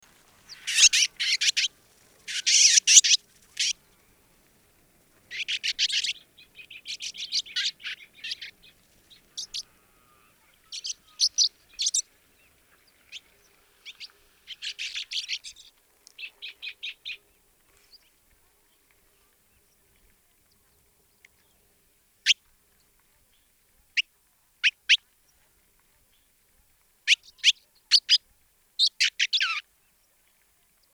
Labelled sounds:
Ethiopian Swallow (Hirundo aethiopica)
- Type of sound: call
- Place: Liben Plain, Ethiopia
- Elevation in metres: 1600
- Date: 2015-01-04 08:30
- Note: natural vocalization; calls from the same birds as in XC210022. In this cut the first series of calls are given as three of the birds take off and interact in the air, while after 0:22 the remainder of the calls come from the bird still perched on the line